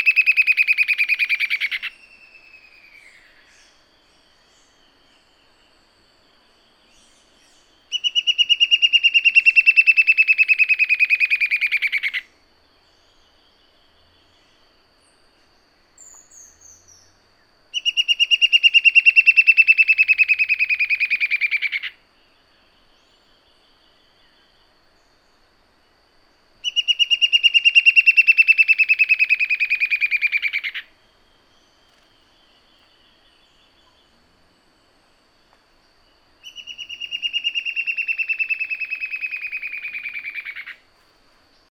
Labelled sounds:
White-browed Antbird (Myrmoborus leucophrys)
- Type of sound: song